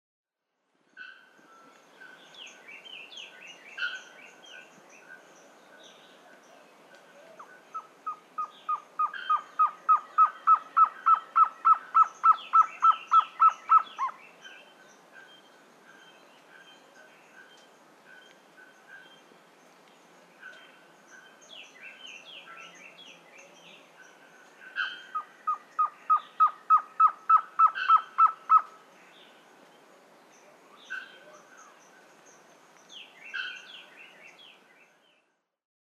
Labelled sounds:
Surucua Trogon (Trogon surrucura)
- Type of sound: song
- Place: Paraibuna, São Paulo, Brazil
- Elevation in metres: 1300
- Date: 2016-11-20 09:00